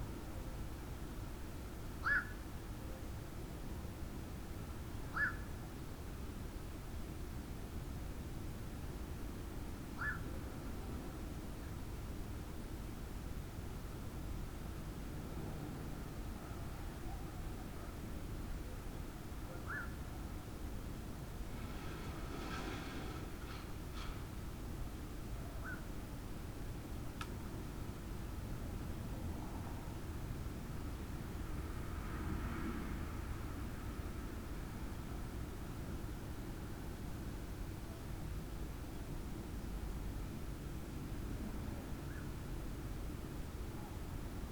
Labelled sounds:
Black-crowned Night Heron (Nycticorax nycticorax)
- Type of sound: nocturnal flight call